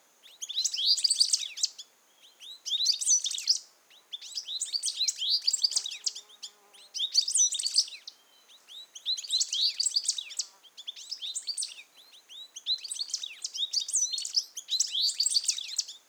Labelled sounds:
Plumbeous Euphonia (Euphonia plumbea)
- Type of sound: call, song
- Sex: female, male
- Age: adult
- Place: Powakka, Oost, Para, Suriname
- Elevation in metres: 20
- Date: 2023-04-07 08:16